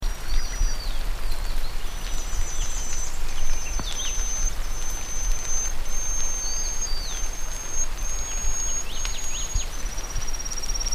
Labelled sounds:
Yellow-bellied Bush Warbler (Horornis acanthizoides)
- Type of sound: song
- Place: Tang Jia He Nature Reserve, Sichuan c3200m, China
- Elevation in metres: 3200
- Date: 2012-06-17 09:00